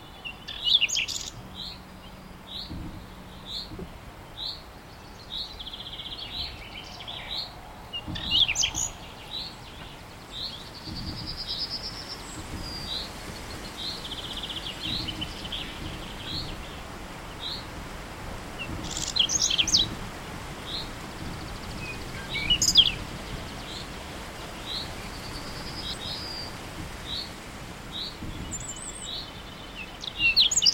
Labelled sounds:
Whinchat (Saxicola rubetra)
- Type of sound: song